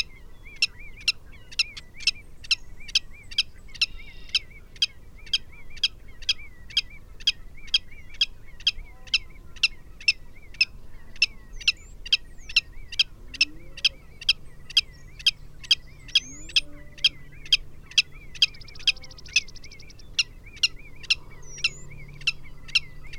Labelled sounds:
Willet (Tringa semipalmata)